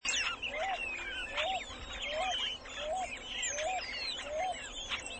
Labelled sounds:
Picui Ground Dove (Columbina picui)
- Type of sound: song
- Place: Presidente Hayes Department, campsite at -23.34, -59.21, Paraguay
- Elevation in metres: 120
- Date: 2002-09-24 09:30